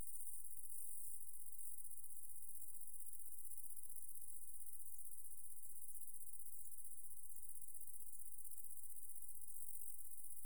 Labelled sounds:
Great Green Bush-cricket (Tettigonia viridissima)
- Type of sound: calling song